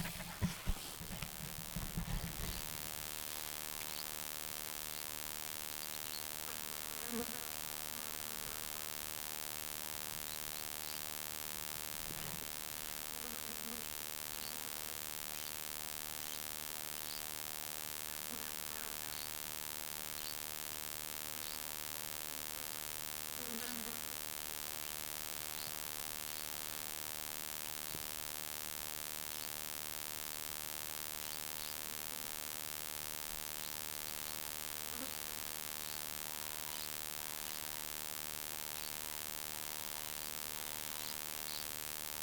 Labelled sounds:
Black-cheeked Lovebird (Agapornis nigrigenis)
- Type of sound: call
- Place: Nanzhila plains, Kafue National Park, Southern Province, Zambia
- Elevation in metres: 1000
- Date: 2022-05-16 08:30
- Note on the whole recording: A small flock of lovebirds calling from the top of a tall tree growing on the edge of a dambo (floodplain)